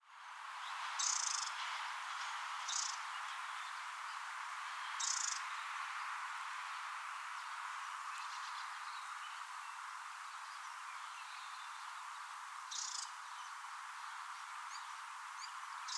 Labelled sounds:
Dusky Sunbird (Cinnyris fuscus)
- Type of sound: call
- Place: UrbanCamp (near Windhoek), Khomas Region, Namibia
- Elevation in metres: 1700
- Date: 2023-08-12 07:42